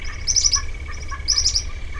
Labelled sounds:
Common Tody-Flycatcher (Todirostrum cinereum)
- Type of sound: call
- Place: Minatitlán, Minatitlán, Veracruz, Mexico
- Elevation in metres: 30
- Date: 2019-02-07 19:00